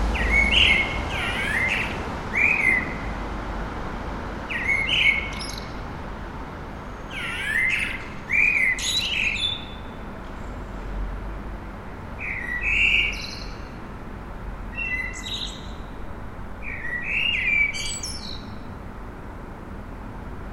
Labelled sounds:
Common Blackbird (Turdus merula)
- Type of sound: song